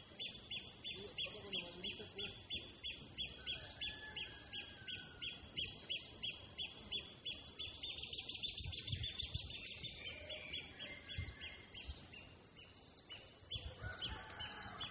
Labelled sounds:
Crowned Hornbill (Lophoceros alboterminatus)